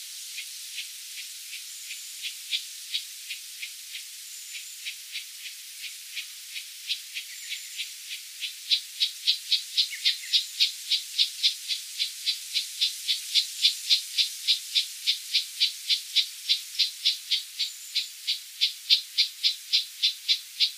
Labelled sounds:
Garden Warbler (Sylvia borin)
- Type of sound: call
- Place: Wraysbury, Windsor and Maidenhead, England, United Kingdom
- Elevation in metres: 20
- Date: 2014-07-01 19:30